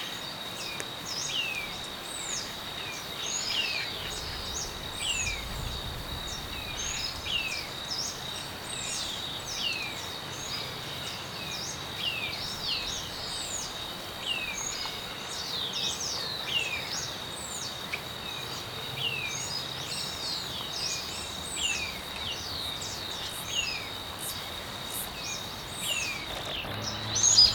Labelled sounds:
White-naped Brushfinch (Atlapetes albinucha)
- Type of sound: dawn song